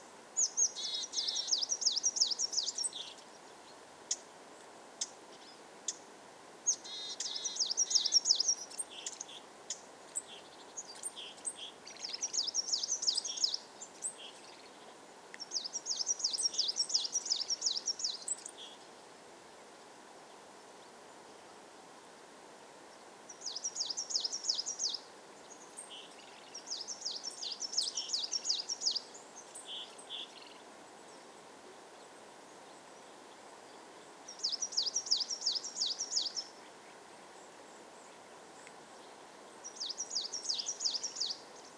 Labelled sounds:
Coal Tit (Periparus ater)